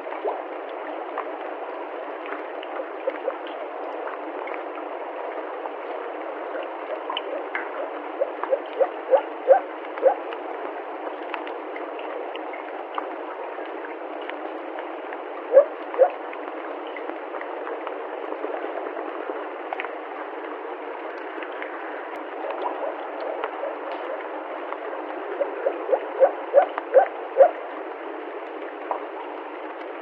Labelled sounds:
Moor Frog (Rana arvalis)
- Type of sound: advertisement call